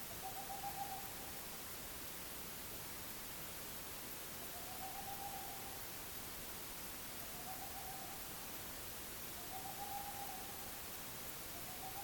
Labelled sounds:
Boreal Owl (Aegolius funereus)